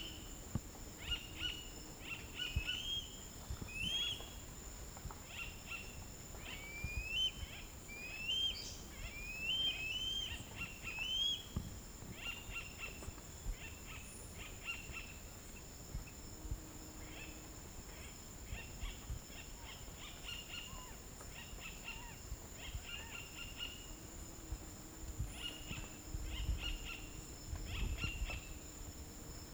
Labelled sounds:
Roadside Hawk (Rupornis magnirostris)
- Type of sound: alarm call